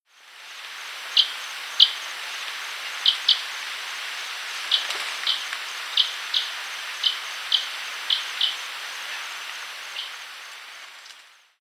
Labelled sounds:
Grey-crowned Warbler (Phylloscopus tephrocephalus)
- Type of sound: call
- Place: Huay Laeng Royal Project, Wiang Kaen District, Chiang Rai, Thailand
- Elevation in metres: 950
- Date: 2023-01-01 13:07